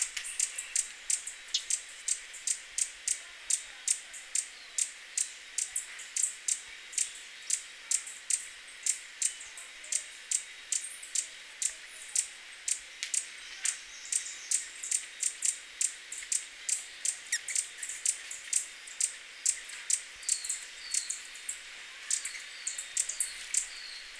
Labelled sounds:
Speckled Hummingbird (Adelomyia melanogenys)
- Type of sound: call
- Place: Napo: 'Cabañas San Isidro', 1-2 km SW Cosanga, Ecuador
- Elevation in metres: 2100
- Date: 2024-03-10 12:18